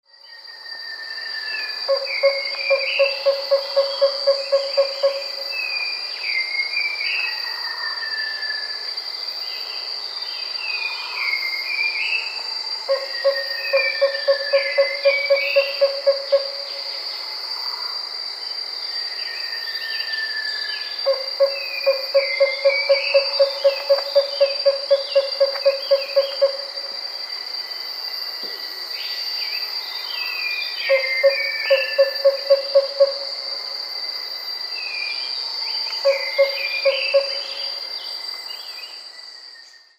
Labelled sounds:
Red-crowned Barbet (Psilopogon rafflesii)
- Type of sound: song
- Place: Khao Noi Chu Chi, Thailand
- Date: 2009-04-09